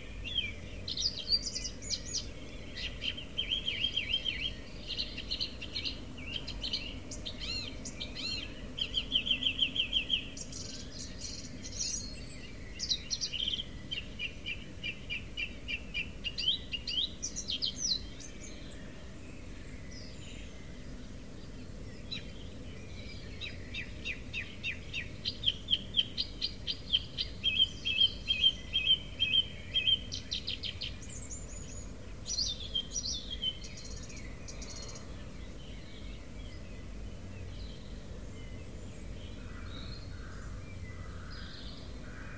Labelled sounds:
Song Thrush (Turdus philomelos)
- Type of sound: song